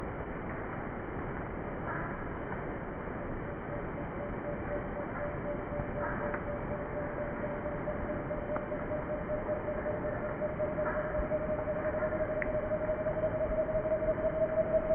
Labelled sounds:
Rufescent Screech Owl (Megascops ingens)
- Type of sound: song
- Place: Rio Bigal Biological Reserve, Orellana, Ecuador
- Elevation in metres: 950
- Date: 2021-09-18 18:30
- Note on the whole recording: Spontaneously called along the BRRS trail as we were trying to see a Thrush-like Antpitta. First record for Bigal. Previously recorded so low only in the west slope of Bolivia & southern Peru